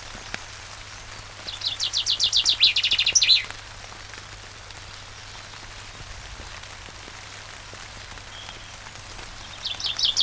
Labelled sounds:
Common Chaffinch (Fringilla coelebs)